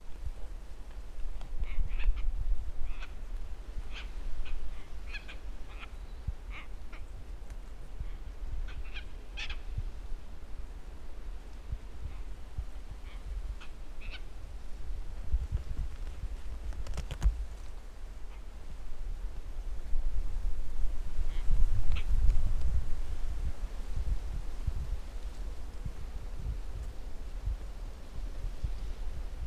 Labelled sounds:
Red-tailed Tropicbird (Phaethon rubricauda)
- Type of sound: call, flight call
- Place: Rota Island, United States
- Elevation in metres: 100
- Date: 2018-02-20 11:00
- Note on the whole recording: 2 Red-tailed Tropicbirds soaring next to cliff above forest